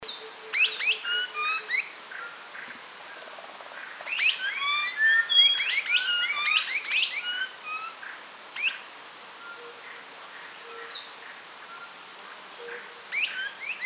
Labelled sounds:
Dark-backed Weaver (Ploceus bicolor)
- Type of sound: song
- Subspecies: kersteni
- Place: Arabuko-Sokoke Forest, Kenya
- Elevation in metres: 60
- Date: 2018-12-03 07:52